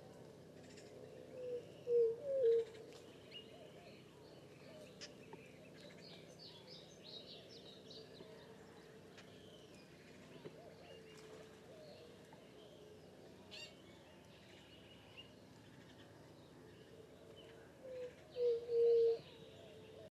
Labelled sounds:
White-tipped Dove (Leptotila verreauxi)